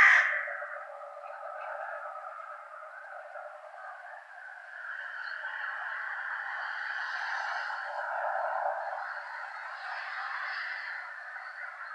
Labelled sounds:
Carrion Crow (Corvus corone)
- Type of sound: call